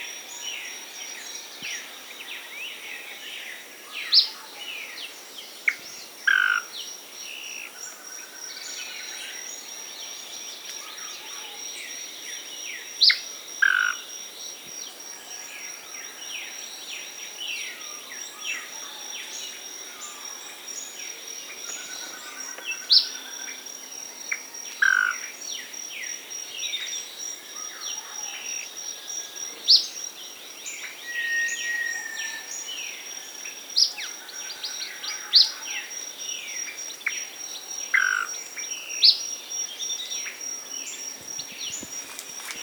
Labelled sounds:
Slaty-headed Tody-Flycatcher (Poecilotriccus sylvia)
- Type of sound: call